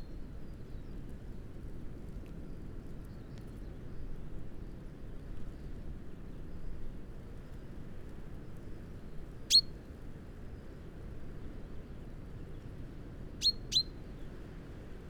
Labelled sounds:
Common Chaffinch (Fringilla coelebs)